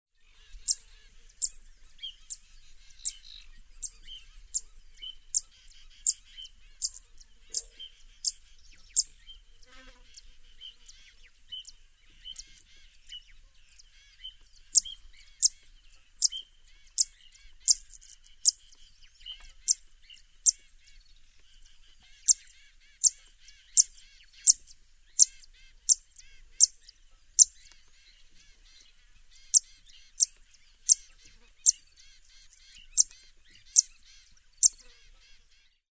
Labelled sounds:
Zitting Cisticola (Cisticola juncidis)